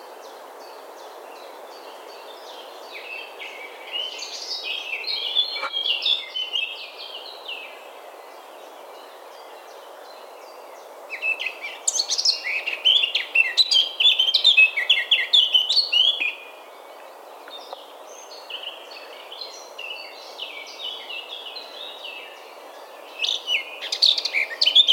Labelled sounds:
Eurasian Blackcap (Sylvia atricapilla)
- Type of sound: song